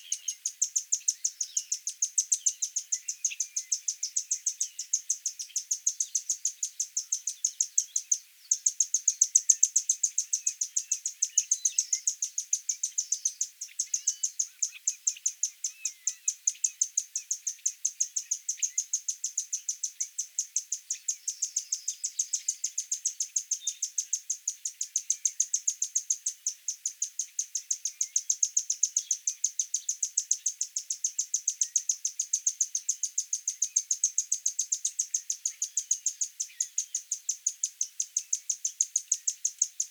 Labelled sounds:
Verdin (Auriparus flaviceps)
- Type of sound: call